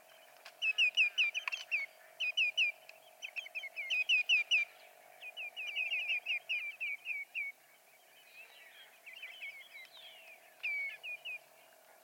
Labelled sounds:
Common Greenshank (Tringa nebularia)
- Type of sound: call
- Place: Baix Ebre (near L'Ampolla), Tarragona, Catalunya, Spain
- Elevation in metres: 0
- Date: 2022-11-24 16:30